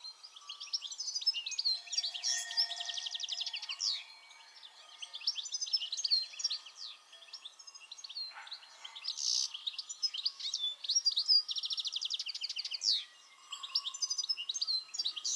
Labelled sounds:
European Goldfinch (Carduelis carduelis)
- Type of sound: song